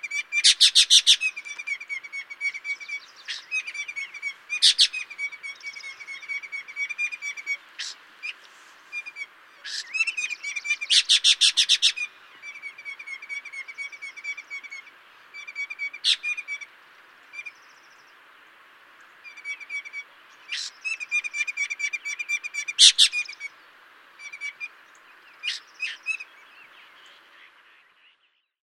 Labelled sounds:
Giant Babax (Pterorhinus waddelli)